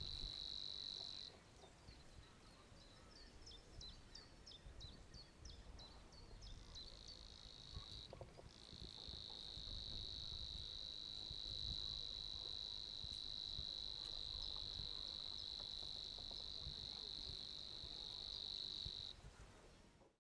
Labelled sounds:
Savi's Warbler (Locustella luscinioides)
- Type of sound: song